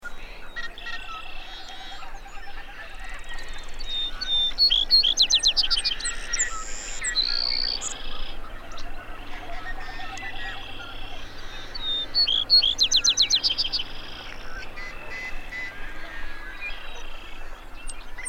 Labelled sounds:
Vesper Sparrow (Pooecetes gramineus)
- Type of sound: song
- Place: 3 km south of Fishing Lake, SK, Canada
- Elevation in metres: 3
- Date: 2013-05-16 07:53